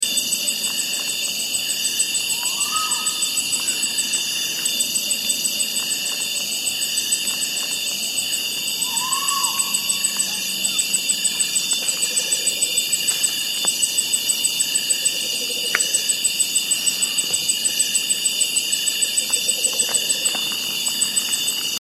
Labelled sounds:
Akun Eagle-Owl (Bubo leucostictus)
- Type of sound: song
- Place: Bobiri Butterfly Reserve, Ghana
- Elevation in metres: 220
- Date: 2014-03-06 19:30